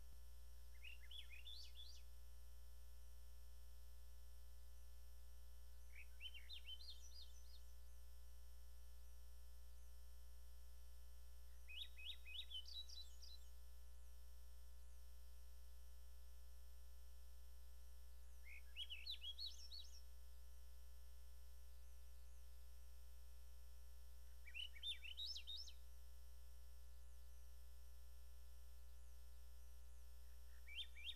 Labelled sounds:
Swainson's Thrush (Catharus ustulatus)
- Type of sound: song
- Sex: male
- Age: adult
- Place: Beatton Provincial Park, Canada
- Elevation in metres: 750
- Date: 1986-07-06 17:00